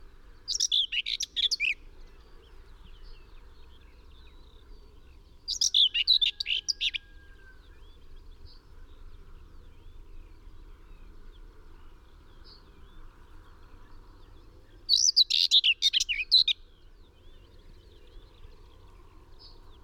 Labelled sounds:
Common Whitethroat (Curruca communis)
- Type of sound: song
- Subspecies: communis
- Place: Ryedale District (near Helperthorpe), North Yorkshire, England, United Kingdom
- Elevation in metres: 80
- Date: 2009-07-04